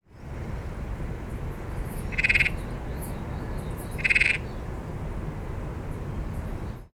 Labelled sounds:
Tasmanian Froglet (Crinia tasmaniensis)
- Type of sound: advertisement call
- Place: Ansons Bay, Break O'Day Council, Tasmania, Australia
- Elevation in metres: 10
- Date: 2020-11-21 08:00